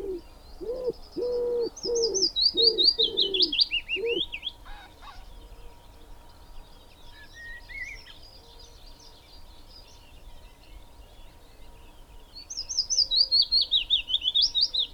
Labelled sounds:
Willow Warbler (Phylloscopus trochilus)
- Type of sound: song